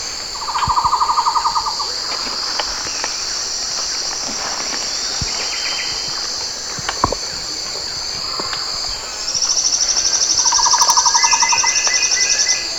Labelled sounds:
Thrush-like Antpitta (Myrmothera campanisona)
- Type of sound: song
- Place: Sacha Lodge, Rio Napo, Orellana, Ecuador
- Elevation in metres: 250
- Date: 1998-03-04